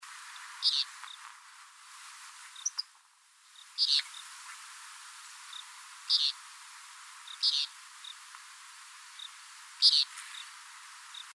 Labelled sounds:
Corn Bunting (Emberiza calandra)
- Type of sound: song
- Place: Barragem do Roxo, Beja, Portugal
- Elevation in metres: 150
- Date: 2019-04-20 06:30
- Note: Incomplete song. Editing: High-pass filter, some amplification. Equipment: Olympus WS-822 digital recorder with Audio-technica ATR 6550 shotgun